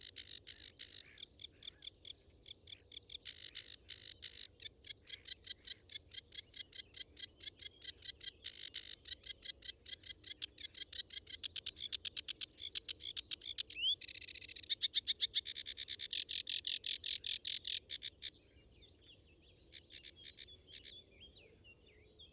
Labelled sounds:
Sedge Warbler (Acrocephalus schoenobaenus)
- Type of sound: song